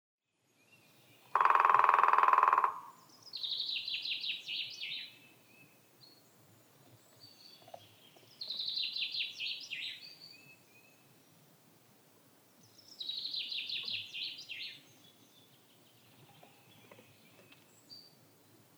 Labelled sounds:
Grey-headed Woodpecker (Picus canus)
- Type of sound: drums and call
- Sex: female
- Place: Gysinge area, Sweden
- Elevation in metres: 50
- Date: 2012-04-04 09:00
- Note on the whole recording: Female (bird seen); spontaneous drum. Same bird on XC98173 - XC98175